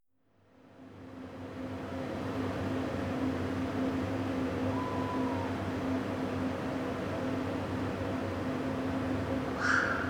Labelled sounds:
Black-crowned Night Heron (Nycticorax nycticorax)
- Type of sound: flight call, nocturnal flight call
- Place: Castelnau-le-Lez, Hérault, Occitanie, France
- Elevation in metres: 40
- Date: 2020-04-03 03:30